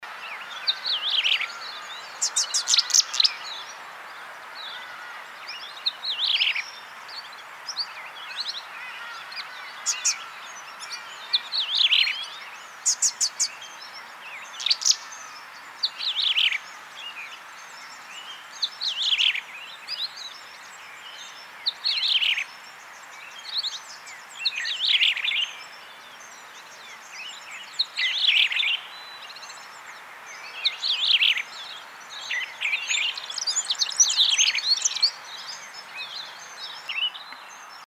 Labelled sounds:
Levaillant's Cisticola (Cisticola tinniens)
- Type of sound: song
- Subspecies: elegans
- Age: adult
- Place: Kirstenbosch Botanical Garden, Cape Town, Western Cape, South Africa
- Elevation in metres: 130
- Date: 2019-10-17 07:04
- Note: Same bird as XC509665